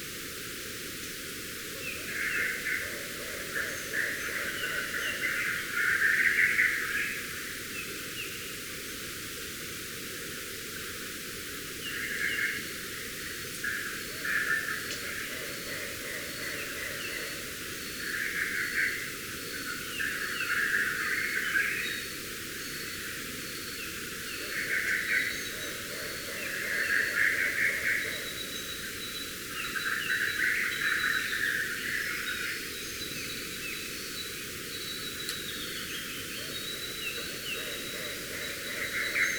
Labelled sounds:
Little Greenbul (Eurillas virens)
- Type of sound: song